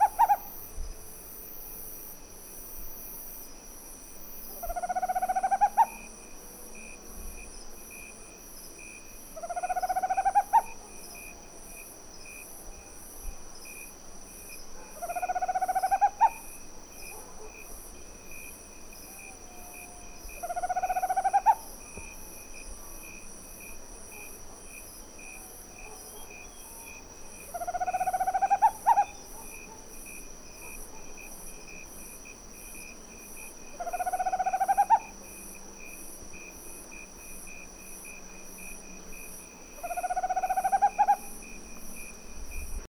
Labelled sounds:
Tropical Screech Owl (Megascops choliba)
- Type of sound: song